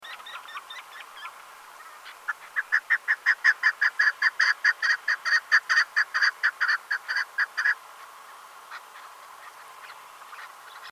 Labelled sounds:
Chukar Partridge (Alectoris chukar)
- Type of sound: song
- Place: nr Vantage, Kittitas County, Washington, United States
- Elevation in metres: 340
- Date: 2015-06-18 18:12